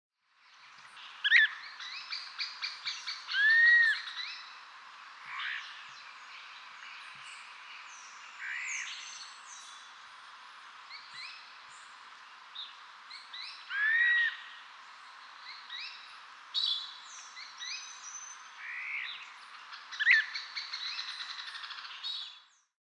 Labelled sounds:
Dusky-capped Flycatcher (Myiarchus tuberculifer)
- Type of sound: call
- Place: Calilegua NP, Jujuy, Argentina
- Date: 2013-10-20 09:00